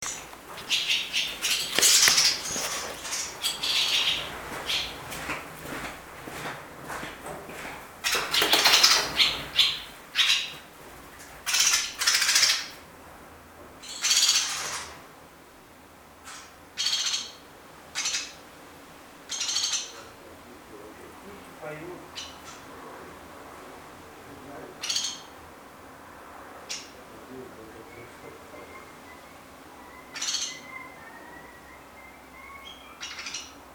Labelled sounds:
Barn Swallow (Hirundo rustica)
- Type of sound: call
- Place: Karaulbazar District, Bukhara Province, Uzbekistan
- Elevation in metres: 220
- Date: 2014-05-08 18:00